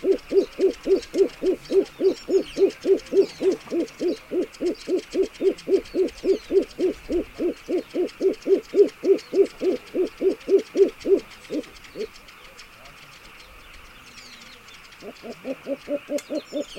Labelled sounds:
Speckled Pigeon (Columba guinea)
- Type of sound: song